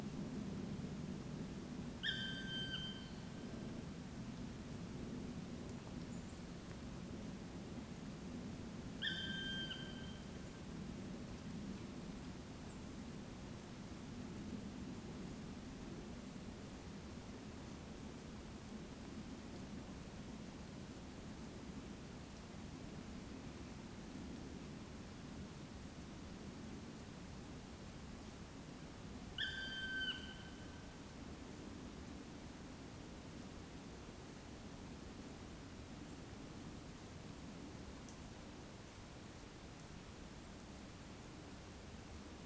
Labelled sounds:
Black Woodpecker (Dryocopus martius)
- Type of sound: call, flight call
- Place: Naturpark Stromberg-Heuchelberg, Baden-Württemberg, Germany
- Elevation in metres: 380
- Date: 2017-10-15 17:56
- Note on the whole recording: Black Woodpecker calls in deciduous forest. At 0:45 flight calls of a second bird, then both are calling. Cut 1 of 2